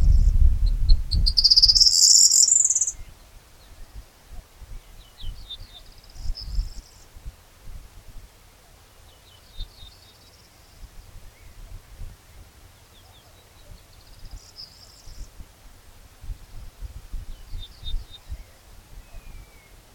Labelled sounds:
Corn Bunting (Emberiza calandra)
- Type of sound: song